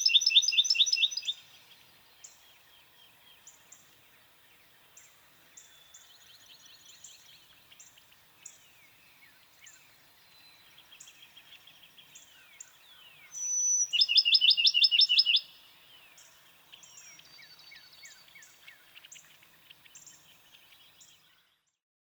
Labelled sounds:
Bachman's Sparrow (Peucaea aestivalis)
- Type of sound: song